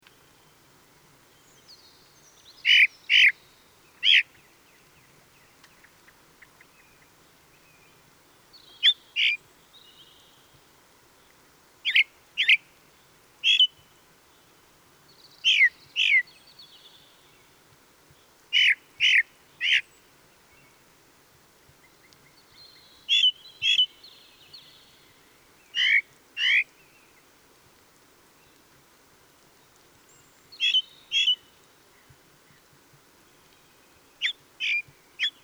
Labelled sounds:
Ring Ouzel (Turdus torquatus)
- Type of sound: song
- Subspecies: alpestris
- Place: Garmisch-Partenkirchen, Upper Bavaria, Bavaria, Germany
- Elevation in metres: 1700
- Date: 0201-04-26 19:00